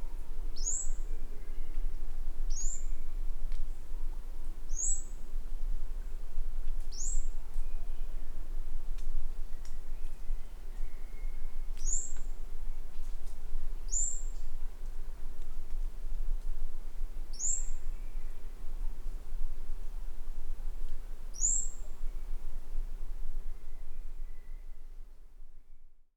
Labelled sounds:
Madeira Firecrest (Regulus madeirensis)
- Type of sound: call